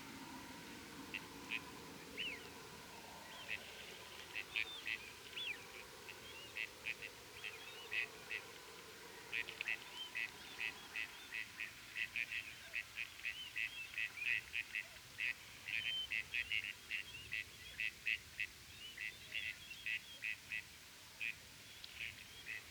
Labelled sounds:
Gadwall (Mareca strepera)